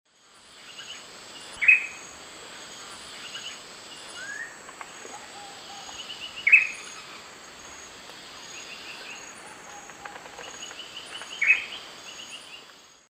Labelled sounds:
Black-faced Antthrush (Formicarius analis)
- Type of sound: call
- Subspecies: zamorae
- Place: Pastaza: Kapawi area, left bank Río Pastaza, Ecuador
- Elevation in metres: 250